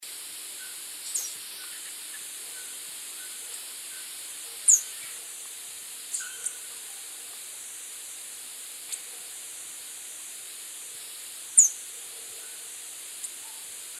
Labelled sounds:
Brassy-breasted Tanager (Tangara desmaresti)
- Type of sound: call
- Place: Parque Nacional de Itatiaia, Itatiaia, Rio de Janeiro, Brazil
- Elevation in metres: 1000
- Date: 1995-07-16 11:06